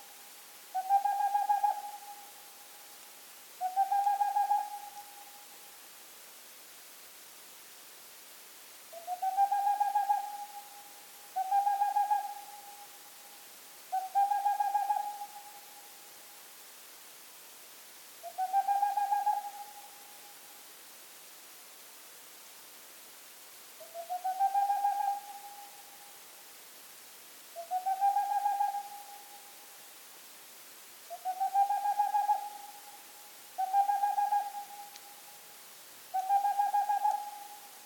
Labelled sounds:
Boreal Owl (Aegolius funereus)
- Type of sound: song